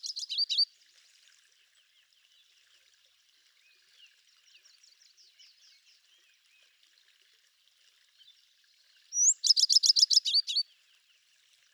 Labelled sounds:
Oaxaca Sparrow (Aimophila notosticta)
- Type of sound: song